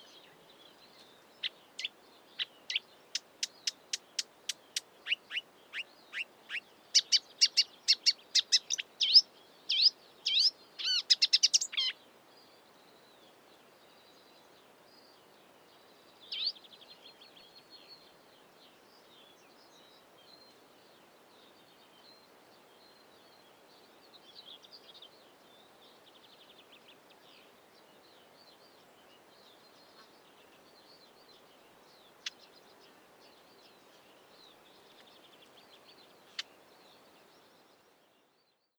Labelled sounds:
Marsh Warbler (Acrocephalus palustris)